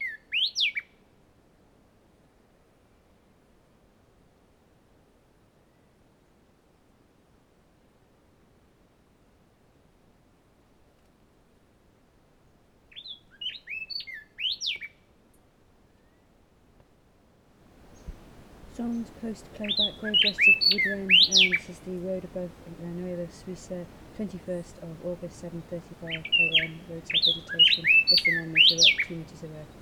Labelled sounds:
Grey-breasted Wood Wren (Henicorhina leucophrys)
- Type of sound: ? song